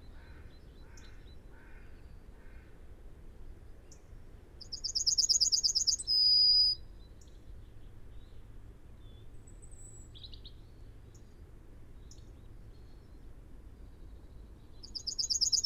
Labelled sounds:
Yellowhammer (Emberiza citrinella)
- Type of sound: song